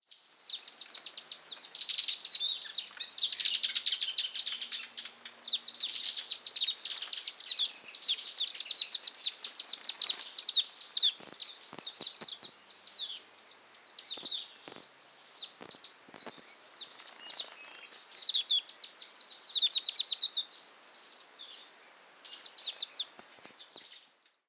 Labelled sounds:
Reunion Grey White-eye (Zosterops borbonicus)
- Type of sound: call
- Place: Cilaos, Reunion Island, France
- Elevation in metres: 1900
- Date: 2017-09-29 16:00